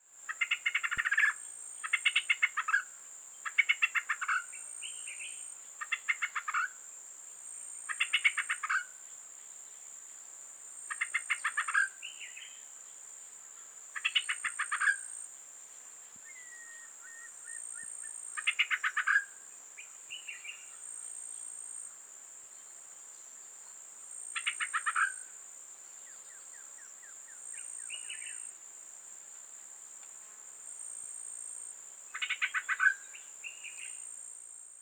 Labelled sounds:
Little Greenbul (Eurillas virens)
- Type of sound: call
- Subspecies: erythroptera
- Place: Wulki Farm, Careysburg, Montserrado, Liberia
- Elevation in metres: 30
- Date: 2018-05-06 11:00